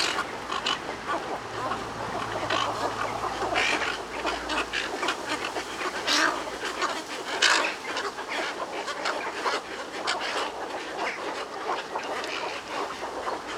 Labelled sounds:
Western Cattle Egret (Bubulcus ibis)